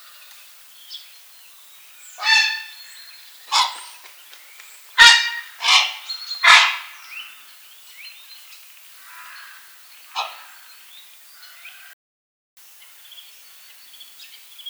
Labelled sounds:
Grey Heron (Ardea cinerea)
- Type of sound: call